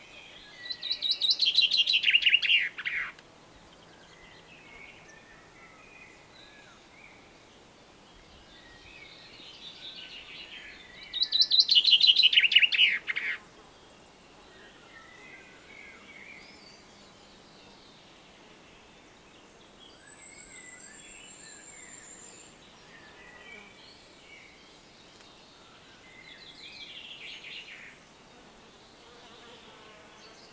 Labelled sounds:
Common Chaffinch (Fringilla coelebs)
- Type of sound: song